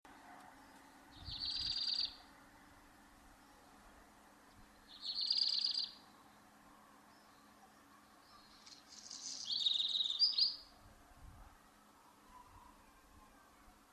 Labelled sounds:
Black Redstart (Phoenicurus ochruros)
- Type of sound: song
- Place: Mogadouro, Mogadouro, Bragança, Portugal
- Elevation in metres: 750
- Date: 2018-10-06 07:00